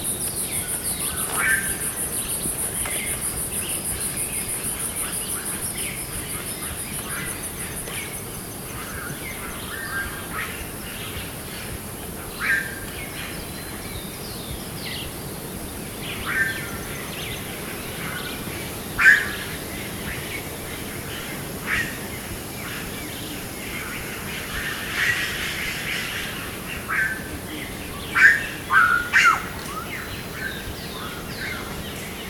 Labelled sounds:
Red-rumped Cacique (Cacicus haemorrhous)
- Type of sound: call, song
- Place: PP Urugua-i, Misiones, Argentina
- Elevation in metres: 320
- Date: 2018-11-29 16:00
- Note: Zona de acampe Uruzu